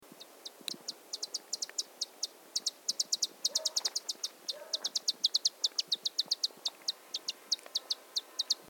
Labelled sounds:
Rusty-bellied Brushfinch (Atlapetes nationi)
- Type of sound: call
- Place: Huachupampa turnoff, Sta. Eulalia Rd, near San Pedro de Casta, Lima dept., Peru
- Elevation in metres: 3200
- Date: 2013-09-23 08:10
- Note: Back again after 10 years! The silence and dryness is still great. Rufous-breasted WF was silent though... High-pass 300Hz, volume up